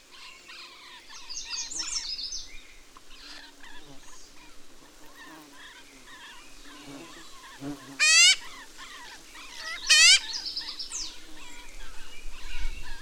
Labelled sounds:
Black-billed Magpie (Pica hudsonia)
- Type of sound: call